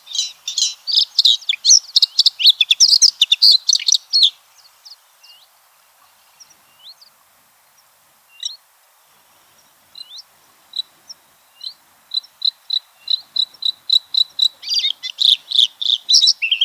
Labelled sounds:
Bluethroat (Luscinia svecica)
- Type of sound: song